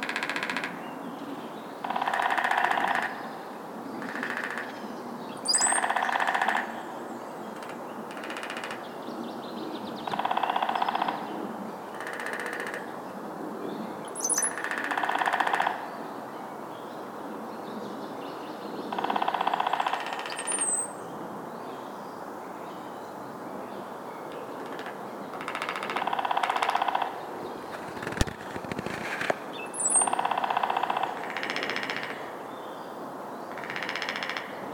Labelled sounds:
Downy Woodpecker (Dryobates pubescens)
- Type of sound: drumming